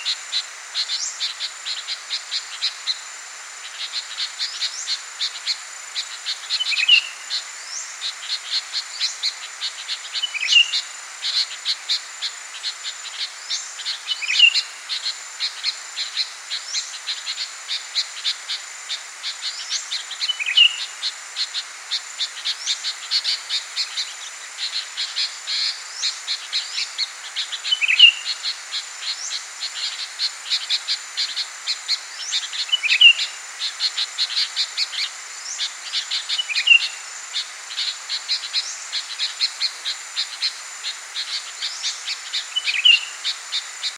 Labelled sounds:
Sooty-headed Bulbul (Pycnonotus aurigaster)